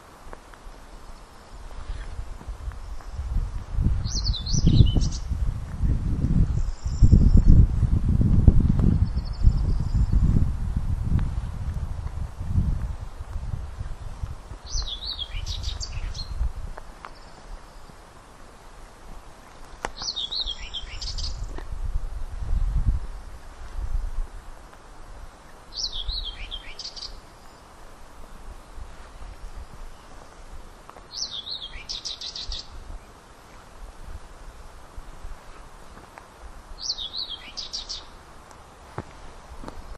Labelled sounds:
Common Whitethroat (Curruca communis)
- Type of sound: song